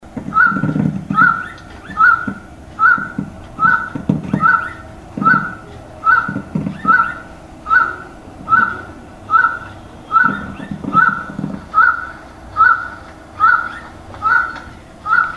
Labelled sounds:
Highland Tinamou (Nothocercus bonapartei)
- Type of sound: song
- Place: Reserva Natural Mesenia - Paramillo, Colombia
- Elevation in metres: 2100
- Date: 2012-02-19 10:02